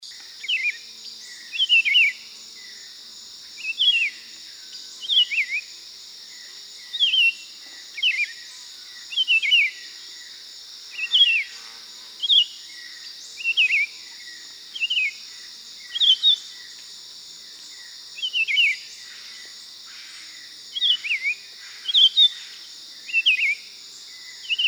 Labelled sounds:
Buff-throated Saltator (Saltator maximus)
- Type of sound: song
- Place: Porto Grande, AP. Hotel Sonho Meu, Brazil
- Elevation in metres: 100
- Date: 2000-12-04 07:19
- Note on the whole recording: Access road to hotel - secondary forest